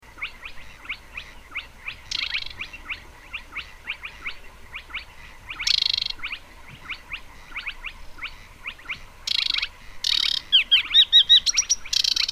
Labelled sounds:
Aquatic Warbler (Acrocephalus paludicola)
- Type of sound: night song
- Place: Biebrza, Bagno Ławki (Ławki Swamp), Lower Biebrza Basin, Długa Luka, Poland
- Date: 2012-05-05 23:50
- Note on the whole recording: Gradually from the beginning: 0:00.136 - Spotted Crake (Porzana porzana) and some more birds after 0:00.600 - Corncrake (Crex crex) and some more birds after 0:02.783 - Common Grasshopper Warbler (Locustella naevia) - from the beginning but in this moment better exposed 0:07.964 - second male of Aquatic Warbler (Acrocephalus paludicola) 0:15.400 - Cuckoo (Cuculus canorus) 0:19.787 - Great Bittern (Botaurus stellaris) 1:37.037 - Water Rail (Rallus aquaticus) and in 2:18.800 - next type of voice